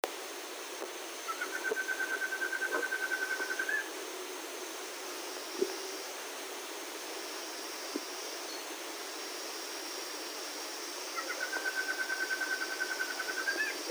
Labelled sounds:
Black-crowned Antshrike (Thamnophilus atrinucha)
- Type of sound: song
- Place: Rainfoest Adventures, Braulio Carillo, Limon, Costa Rica
- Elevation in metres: 600
- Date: 2017-10-12 07:30